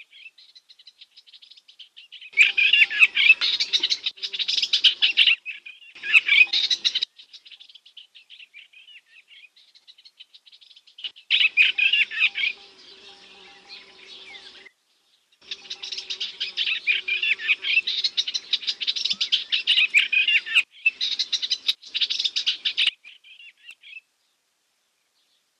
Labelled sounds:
Eastern Olivaceous Warbler (Iduna pallida)
- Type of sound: song